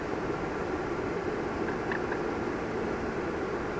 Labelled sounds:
Common Moorhen (Gallinula chloropus)
- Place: Ussac, Corrèze, Nouvelle-Aquitaine, France
- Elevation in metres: 170
- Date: 2021-02-15 03:00
- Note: Durant un enregistrement nocturne